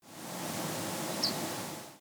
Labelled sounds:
Yellowhammer (Emberiza citrinella)
- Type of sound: nocturnal flight call
- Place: Cordes-sur-Ciel, Tarn, Occitanie, France
- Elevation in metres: 280
- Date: 2021-02-19 05:10
- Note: High-pass filtered (750Hz, 6dB). d100 + em272 clippy